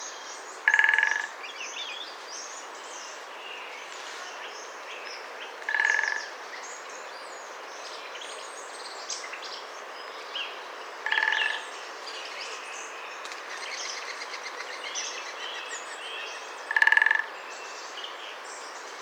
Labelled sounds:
Great Spotted Woodpecker (Dendrocopos major)
- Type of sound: drumming, sharp "ping call"
- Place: Gif-sur-Yvette, Essonne, Île-de-France, France
- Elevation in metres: 70
- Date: 2020-01-11 08:30